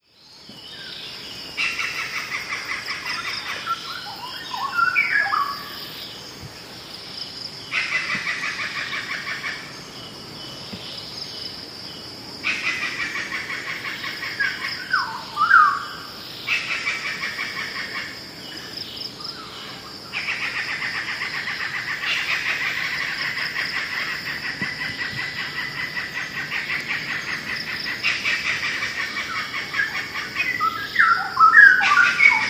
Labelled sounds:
Stork-billed Kingfisher (Pelargopsis capensis)
- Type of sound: call
- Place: Pulau Ubin, Singapore
- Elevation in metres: 0
- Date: 2019-02-10 08:30